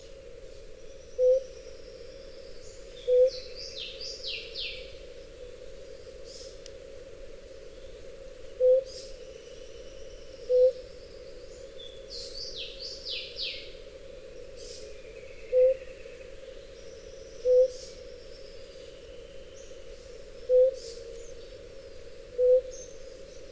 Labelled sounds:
Blue Ground Dove (Claravis pretiosa)
- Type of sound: song
- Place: Campamento Río Lacandon, Chiapas, Mexico
- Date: 2003-04-08 17:15
- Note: ID certainty 100%. (Archiv. tape 162 side B track 18 seq. A)